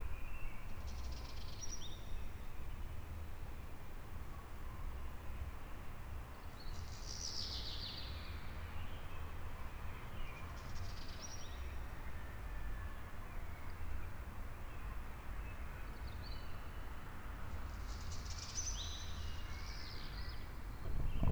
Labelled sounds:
Black Redstart (Phoenicurus ochruros)
- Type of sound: song
- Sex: male
- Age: adult
- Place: Amora, Seixal, Setúbal, Portugal
- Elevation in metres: 10
- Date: 2023-03-18 05:36